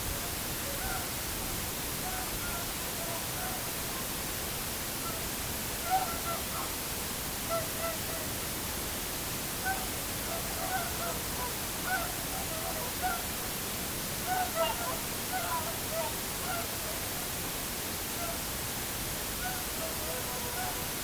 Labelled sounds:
Whooper Swan (Cygnus cygnus)
- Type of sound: nocturnal flight call